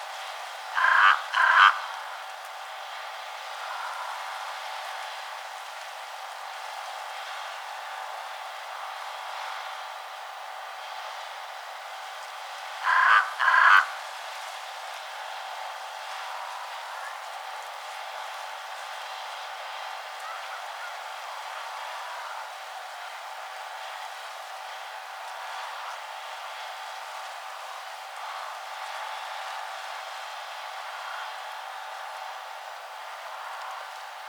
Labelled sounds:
Brown-necked Raven (Corvus ruficollis)
- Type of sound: call
- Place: Wadi El Gemal National Park, Red Sea Governate, Egypt
- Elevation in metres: 10
- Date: 2013-07-30 14:32
- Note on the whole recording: single bird calling from a palm tree, repeated two-syllabic call